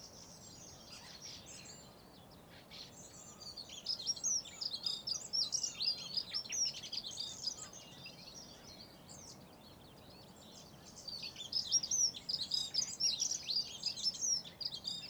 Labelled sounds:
Dunnock (Prunella modularis)
- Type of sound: song